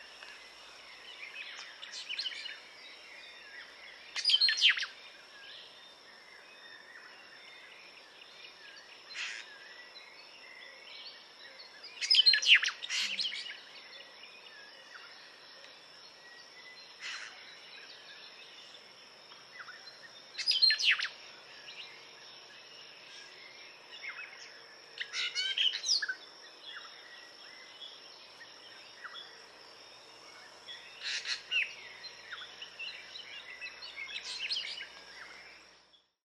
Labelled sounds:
Black-bellied Starling (Notopholia corusca)
- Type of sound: song